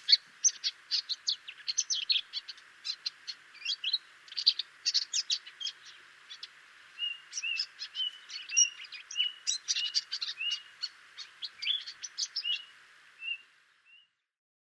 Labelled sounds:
Marsh Warbler (Acrocephalus palustris)
- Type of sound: song